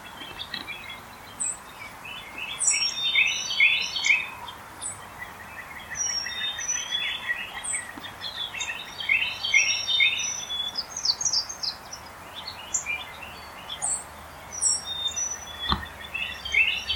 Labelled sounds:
Carolina Chickadee (Poecile carolinensis)
- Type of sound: song
- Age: adult
- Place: Green Township (near Cincinnati), Hamilton County, Ohio, United States
- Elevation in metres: 260
- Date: 2022-05-04 15:57